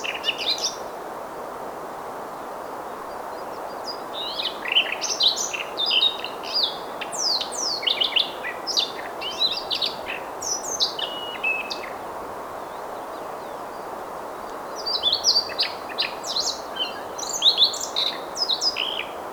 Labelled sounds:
Siberian Rubythroat (Calliope calliope)
- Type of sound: song